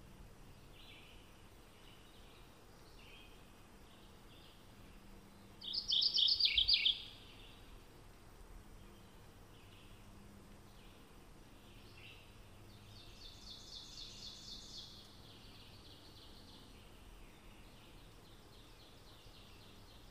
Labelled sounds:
Mourning Warbler (Geothlypis philadelphia)
- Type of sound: song